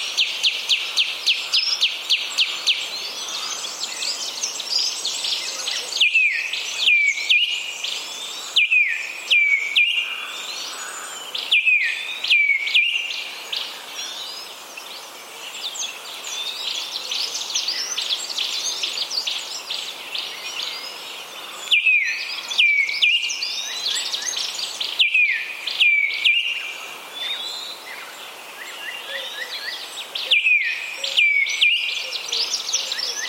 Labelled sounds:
African Emerald Cuckoo (Chrysococcyx cupreus)
- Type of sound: call